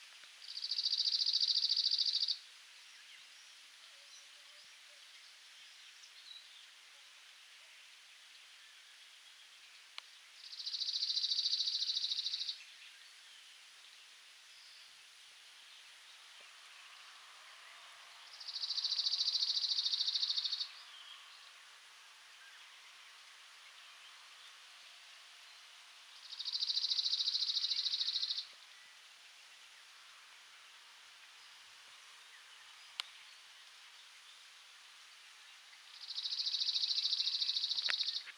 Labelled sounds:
Cirl Bunting (Emberiza cirlus)
- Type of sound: song
- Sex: male
- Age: adult
- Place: Boujan-sur-Libron, Hérault, Occitanie, France
- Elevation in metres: 50
- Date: 2020-05-12 11:30